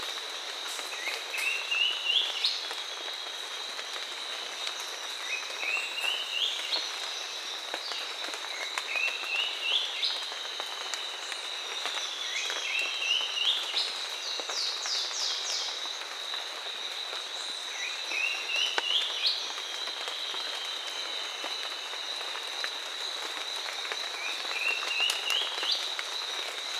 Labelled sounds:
Grey-throated Leaftosser (Sclerurus albigularis)
- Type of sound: song
- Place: Serranía Sadiri, Madidi NP, La Paz, Bolivia
- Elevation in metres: 800
- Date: 2017-11-07 06:30
- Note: Highpass 350 Hz